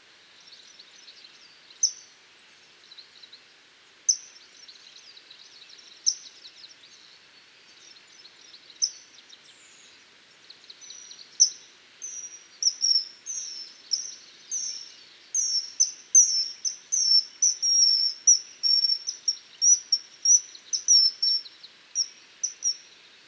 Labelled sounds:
Common Kingfisher (Alcedo atthis)
- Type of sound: song